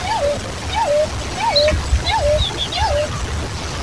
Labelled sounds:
Pheasant-tailed Jacana (Hydrophasianus chirurgus)
- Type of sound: call, song
- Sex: male, uncertain
- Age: adult
- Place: Chennai, Kanchipuram, Tamil Nadu, India
- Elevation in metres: 10
- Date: 2010-04-04 10:00